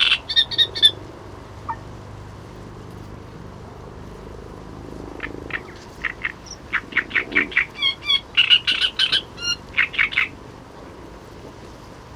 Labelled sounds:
Great Reed Warbler (Acrocephalus arundinaceus)
- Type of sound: song